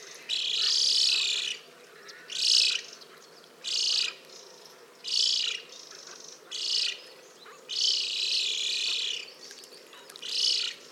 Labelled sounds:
Eurasian Spoonbill (Platalea leucorodia)
- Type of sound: call